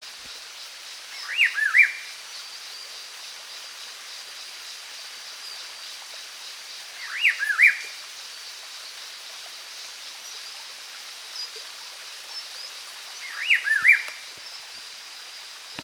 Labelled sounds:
Malayan Laughingthrush (Trochalopteron peninsulae)
- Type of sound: call, song
- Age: adult
- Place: Raub District (near Fraser's Hill), Pahang, Malaysia
- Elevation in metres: 1200
- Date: 2022-06-13 10:00